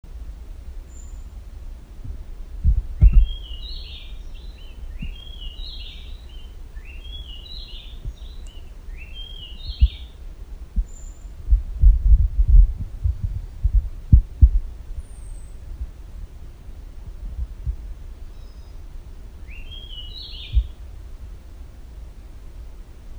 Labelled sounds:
Rufous-breasted Wren (Pheugopedius rutilus)
- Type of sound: song
- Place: University of Georgia, Costa Rica
- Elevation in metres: 1100
- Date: 2017-10-01 15:00